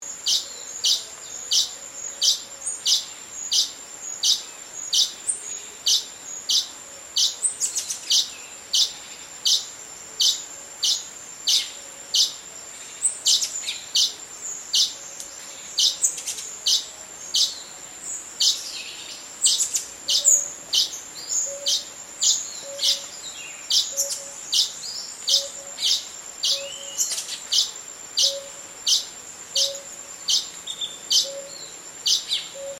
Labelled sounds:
Long-billed Hermit (Phaethornis longirostris)
- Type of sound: song
- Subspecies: baroni
- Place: Colibri Trail, Rio Ayampe Reserve, Manabí Province, Ecuador
- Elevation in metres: 30
- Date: 2022-01-07 14:00
- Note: About 5m away on edge of tropical forest